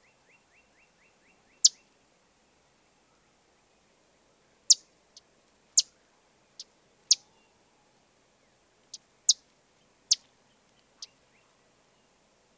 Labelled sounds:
Sedge Wren (Cistothorus stellaris)
- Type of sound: call